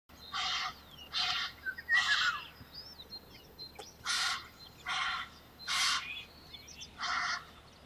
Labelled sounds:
Egyptian Goose (Alopochen aegyptiaca)
- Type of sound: flight call
- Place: Dahme-Spreewald (near Heidesee), Brandenburg, Germany
- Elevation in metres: 40
- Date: 2016-06-03 05:15